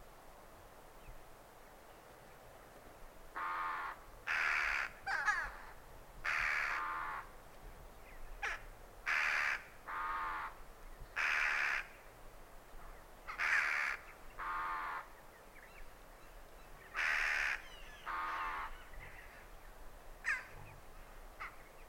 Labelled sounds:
Daurian Jackdaw (Coloeus dauuricus)
- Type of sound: call
- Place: Bat-Ulzii, Övörkhangai, Mongolia
- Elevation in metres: 1900
- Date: 2019-07-18 06:30
- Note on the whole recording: Loose flock of 20 or 25 birds on dead larches on edge of forest, sometimes leaning forward and half-opening wings whilst calling